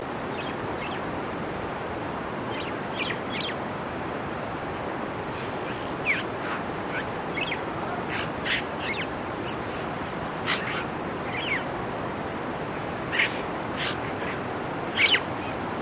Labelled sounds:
Red-rumped Cacique (Cacicus haemorrhous)
- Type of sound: call
- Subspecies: affinis
- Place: Iguaçu National Park, Paraná State, Brazil
- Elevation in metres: 240
- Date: 2017-10-29 15:00
- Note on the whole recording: Colony in the middle of the car park near the Iguazu falls